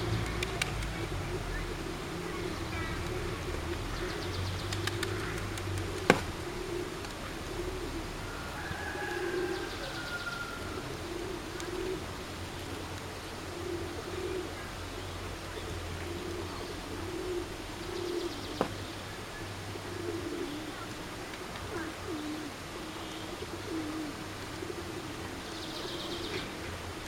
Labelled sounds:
Rock Dove (Columba livia)
- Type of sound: song